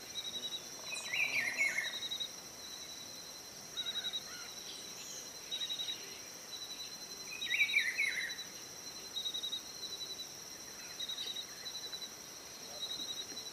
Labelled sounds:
Rufous-browed Peppershrike (Cyclarhis gujanensis)
- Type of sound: song
- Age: adult
- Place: Fazenda São Miguel, Itajá, Goiás, Brazil
- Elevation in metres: 550
- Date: 2024-01-18 6:18
- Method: in the hand